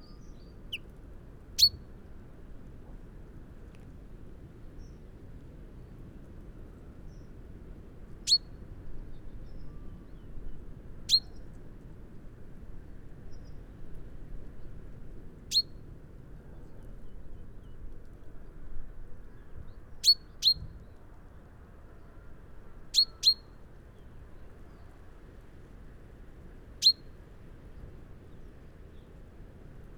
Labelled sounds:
Common Chaffinch (Fringilla coelebs)